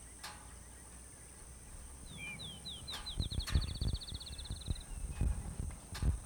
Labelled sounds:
Field Sparrow (Spizella pusilla)
- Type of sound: song
- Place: 4 (near Shongaloo), Webster Parish, Louisiana, United States
- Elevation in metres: 70
- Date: 2013-07-03 09:42